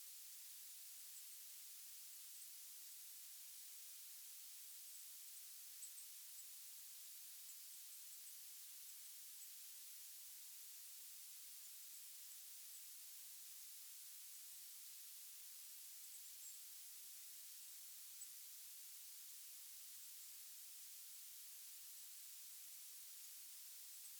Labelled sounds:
Goldcrest (Regulus regulus)